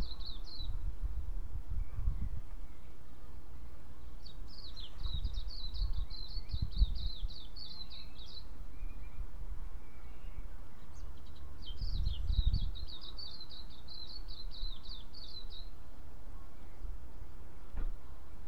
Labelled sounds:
Silvereye (Zosterops lateralis)
- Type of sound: song